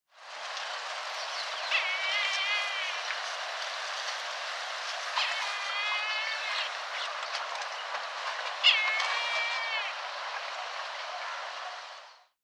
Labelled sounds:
Brahminy Kite (Haliastur indus)
- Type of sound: call
- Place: Ranganathittu Bird Sanctuary, Mysore, Mandya County, Karnataka, India
- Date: 2017-04-19 18:00